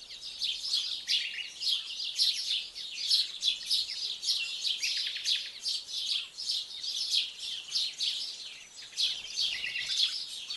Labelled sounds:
House Sparrow (Passer domesticus)